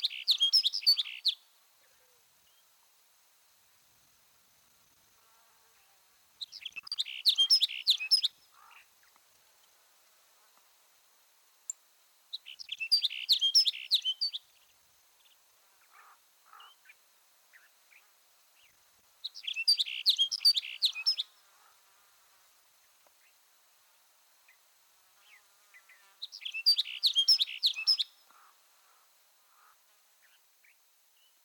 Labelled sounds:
Bell's Sparrow (Artemisiospiza belli)
- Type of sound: song